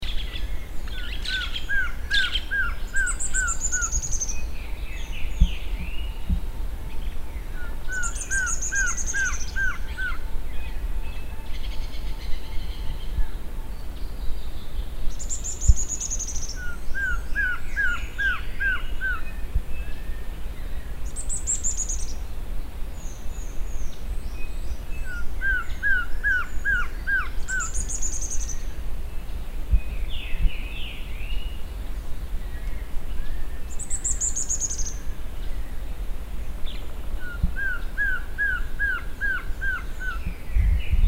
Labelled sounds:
White-bearded Antshrike (Biatas nigropectus)
- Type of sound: song
- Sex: male
- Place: Monte Alegre, Telêmaco Borba, Paraná, Brazil
- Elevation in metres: 850
- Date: 2011-10-18 07:30
- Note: FNJV 29427 - Casa da Floresta